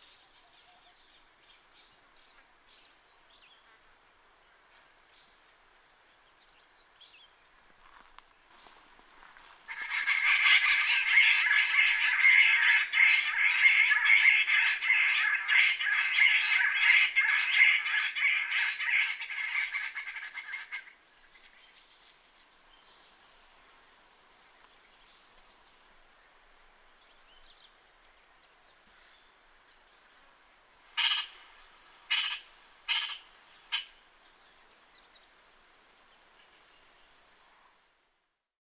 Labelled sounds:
Blackcap Babbler (Turdoides reinwardtii)
- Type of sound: song